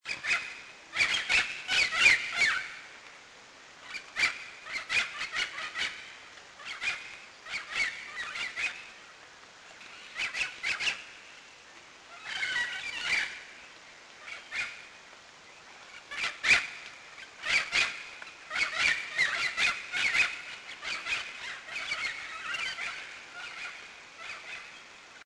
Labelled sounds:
Scaly-naped Amazon (Amazona mercenarius)
- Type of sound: song
- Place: Bosque Berlín, Bagua Grande, Utcubamba, Amazonas Region, Peru
- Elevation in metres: 2400
- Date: 2008-07-29 17:30
- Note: grupo de loros perchados sobre el dosel del bosque muy lejos vistos desde la parte alta, no estoy 100% seguro si se trata de esa especie